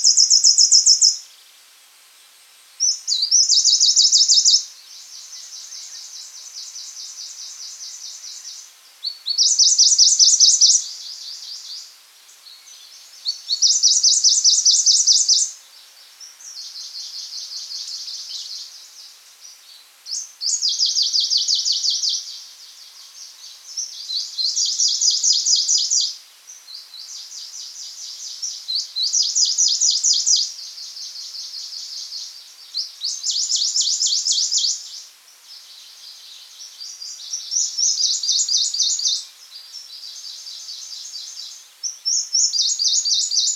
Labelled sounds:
Claudia's Leaf Warbler (Phylloscopus claudiae)